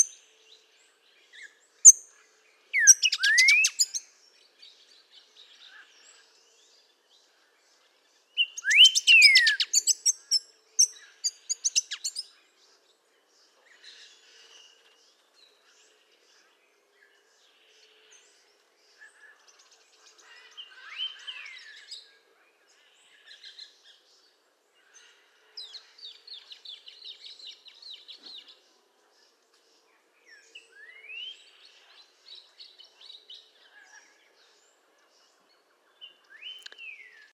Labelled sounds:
Cinnamon-bellied Saltator (Saltator grandis)